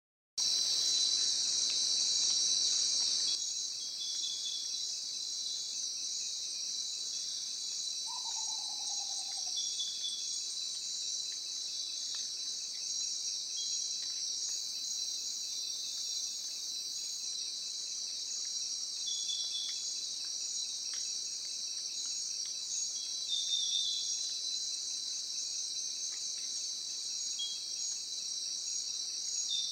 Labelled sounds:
Rufous Potoo (Nyctibius bracteatus)
- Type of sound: song
- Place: Reserva Florestal Adolpho Ducke, Manaus, Amazonas, Brazil
- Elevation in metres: 70
- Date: 2015-07-31 19:00
- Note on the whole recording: Close to the reserve headquarters